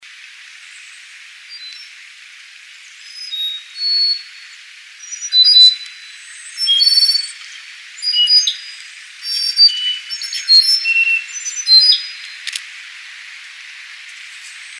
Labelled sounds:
Andean Solitaire (Myadestes ralloides)
- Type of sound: song
- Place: Paty Trail, Carpish Mountains, Huanuco, Peru
- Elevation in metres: 2360
- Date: 2012-06-09 08:15
- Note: Response to playback from the same bird as in XC105213, perched in small shrubs along a rock bank about 5km to the north of the Paty Trail entrance along the Central Highway. Lifted from video. Passing cars made it impossible to obtain more than one song per cut. Photo: